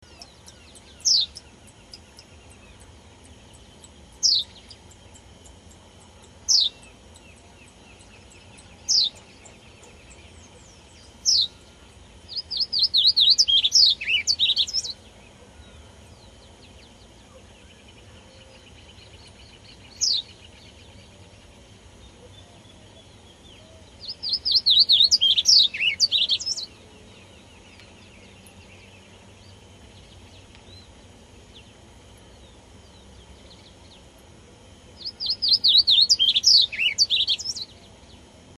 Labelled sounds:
Southern Yellowthroat (Geothlypis velata)
- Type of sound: call, song
- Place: Minas, Uruguay
- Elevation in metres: 00
- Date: 2006-09-18 10:15